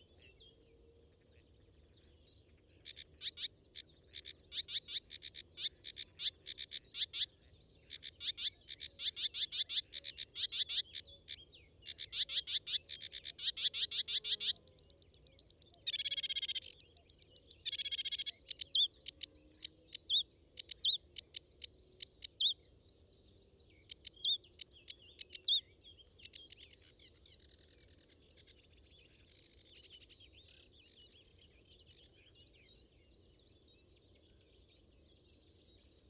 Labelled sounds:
Sedge Warbler (Acrocephalus schoenobaenus)
- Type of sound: song